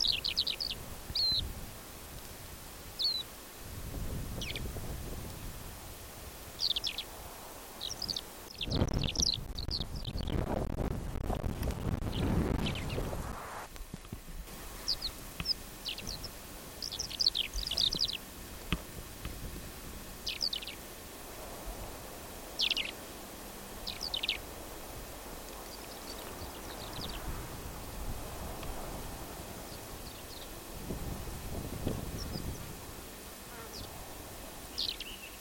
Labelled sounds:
Asian Short-toed Lark (Alaudala cheleensis)
- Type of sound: song